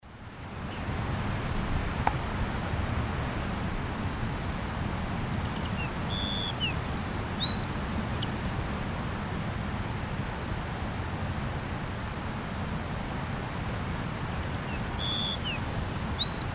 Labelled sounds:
Grass Wren (Cistothorus platensis)
- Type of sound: song
- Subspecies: tolimae
- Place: Colombia Finca Buenos Aires, vereda Cocora (Quebrada Cardenas), Quindio, Colombia
- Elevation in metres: 3700
- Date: 1998-11-23 08:13